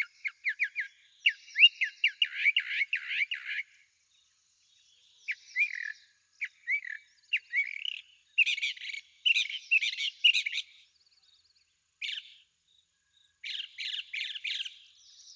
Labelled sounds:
Northern Mockingbird (Mimus polyglottos)
- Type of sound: song